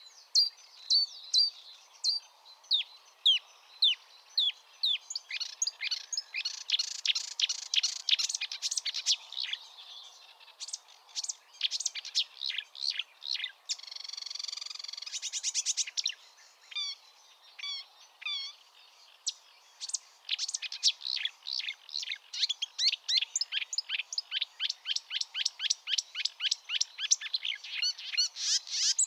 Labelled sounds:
Marsh Warbler (Acrocephalus palustris)
- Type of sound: song
- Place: Hässlö, Västerås, Sweden
- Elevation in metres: 10
- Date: 2015-06-05 03:14